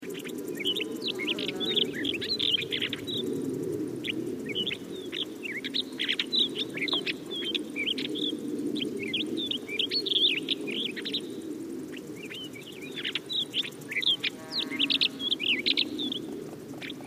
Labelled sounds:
Black Wheatear (Oenanthe leucura)
- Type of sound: song
- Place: Bellaguarda, Les Solanes, Les Garrigues, Catalunya, Spain
- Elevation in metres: 650
- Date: 2011-08-13 10:09